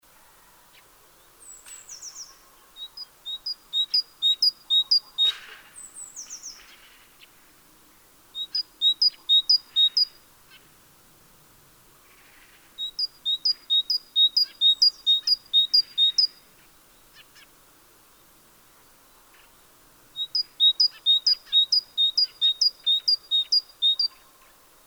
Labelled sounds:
Great Tit (Parus major)
- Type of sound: song
- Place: Middle Vistula, Łomianki, Warsaw, Poland
- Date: 2010-01-31 11:00
- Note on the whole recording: Probably antagonistic type to singing Blue Tit on border of territory